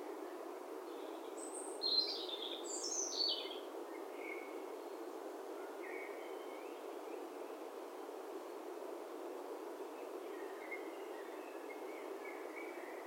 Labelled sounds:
European Robin (Erithacus rubecula)
- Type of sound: song